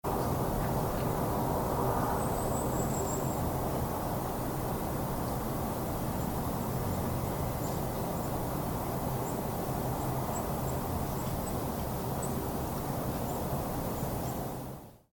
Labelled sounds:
Goldcrest (Regulus regulus)
- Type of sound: nocturnal flight call
- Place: Pihlajamäki, Helsinki, Uusimaa, Finland
- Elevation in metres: 40
- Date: 2020-10-01 03:17